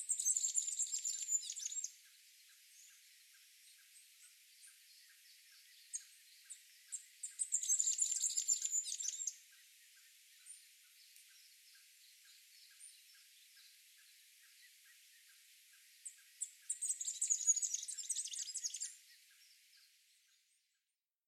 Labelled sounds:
Masked Flowerpiercer (Diglossa cyanea)
- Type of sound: song